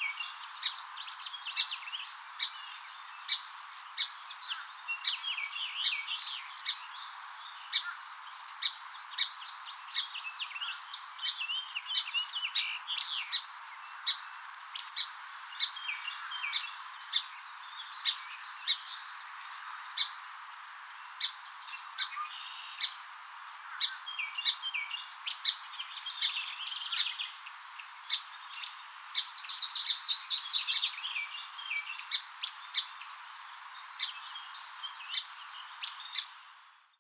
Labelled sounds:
Song Sparrow (Melospiza melodia)
- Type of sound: call